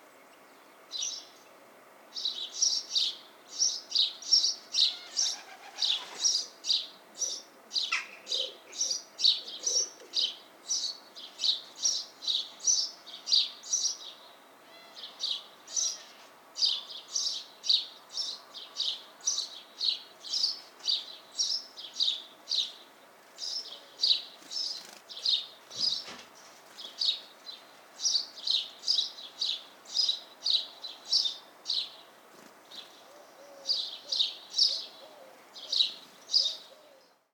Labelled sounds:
House Sparrow (Passer domesticus)
- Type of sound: call